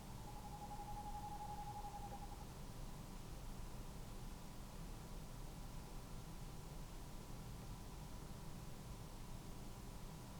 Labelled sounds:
Tawny Owl (Strix aluco)